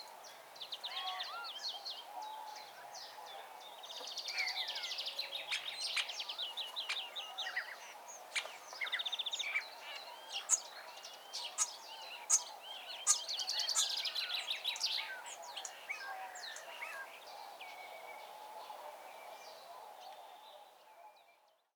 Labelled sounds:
Common Starling (Sturnus vulgaris)
- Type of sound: song